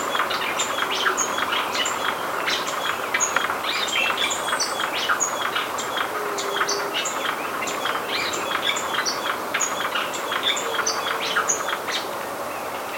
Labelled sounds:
Curve-winged Sabrewing (Pampa curvipennis)
- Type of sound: song